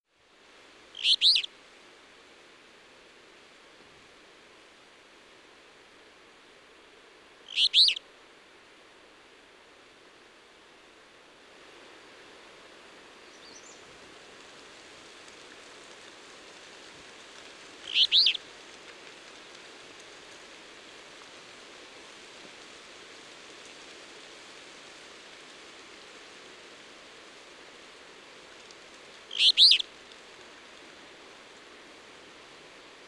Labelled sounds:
Alder Flycatcher (Empidonax alnorum)
- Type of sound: song
- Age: adult
- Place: Cranberry river, British Columbia, Canada
- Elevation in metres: 240
- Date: 2003-06-11 10:00
- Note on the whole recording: One Sennheiser mic with parabola. Analog recording with cassette tape